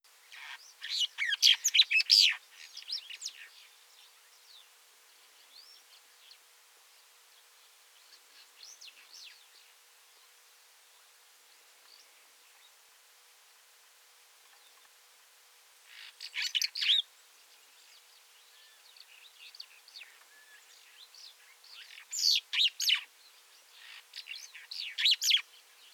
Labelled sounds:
Donaldson Smith's Sparrow-Weaver (Plocepasser donaldsoni)
- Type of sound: song
- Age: adult
- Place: Samburu National Reserve, Samburu County, Kenya
- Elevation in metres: 850
- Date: 2014-10-16 08:55
- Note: Bird singing on low acacia bush near nest. Recording extracted from camera video. Amplified and high pass filters applied using Audacity